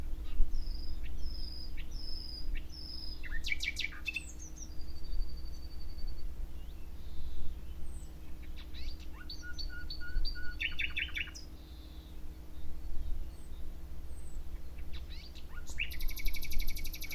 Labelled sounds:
Common Nightingale (Luscinia megarhynchos)
- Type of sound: song
- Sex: male
- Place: Altmarkkreis Salzwedel (near Klötze), Sachsen-Anhalt, Germany
- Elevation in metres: 60
- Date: 2021-04-20 07:45
- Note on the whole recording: one complete song. recorded in dense bushes out of the window of my car. not modified